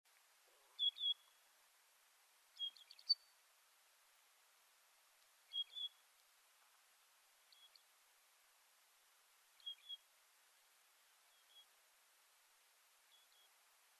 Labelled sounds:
Loggerhead Shrike (Lanius ludovicianus)
- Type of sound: song
- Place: San Bernardino National Wildlife Refuge, Cochise County, Arizona, United States
- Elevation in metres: 1100
- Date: 2014-11-20 10:24
- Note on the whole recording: initially singing from down inside a mesquite, then from on top, twice taking breaks to go after prey items on the ground; wintering bird, no other shrike in sight; stopped singing when it chased a Say's Phoebe off another perch; 10:24 a.m., SONY D50 built in mics